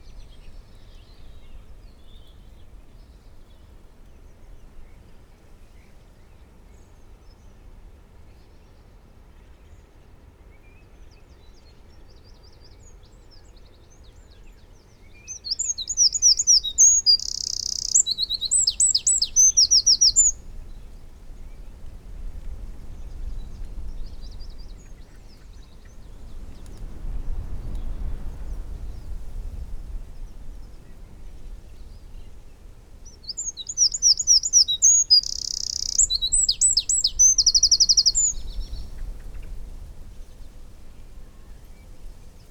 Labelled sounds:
Eurasian Wren (Troglodytes troglodytes)